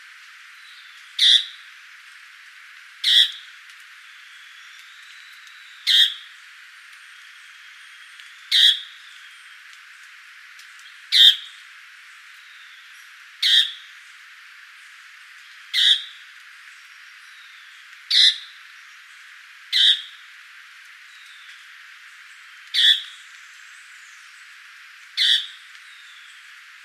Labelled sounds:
Western Woodhaunter (Automolus virgatus)
- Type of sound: call
- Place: Un Poco del Choco, Pichincha, Ecuador
- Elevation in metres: 900
- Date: 2015-02-16 09:00